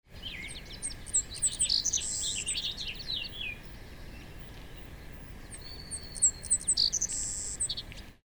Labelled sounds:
Savannah Sparrow (Passerculus sandwichensis)
- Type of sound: song
- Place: Montlake Fill, King Co., WA, United States
- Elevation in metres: 3
- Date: 2009-05-16 8:23